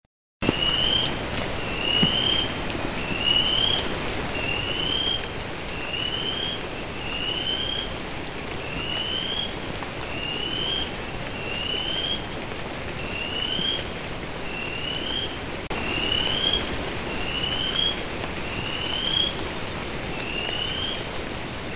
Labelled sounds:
Spillmann's Tapaculo (Scytalopus spillmanni)
- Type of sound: song
- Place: Ecoruta Kuri Pishku, El Triunfo, Cantón Patate, Tungurahua, Ecuador
- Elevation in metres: 3000
- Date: 2020-07-19 06:30